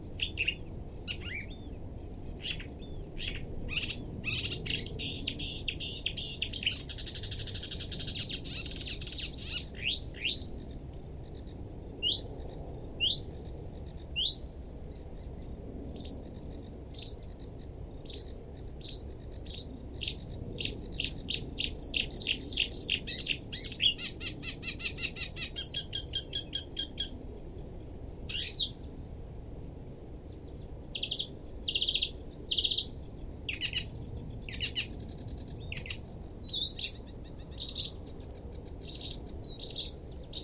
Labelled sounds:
Marsh Warbler (Acrocephalus palustris)
- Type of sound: song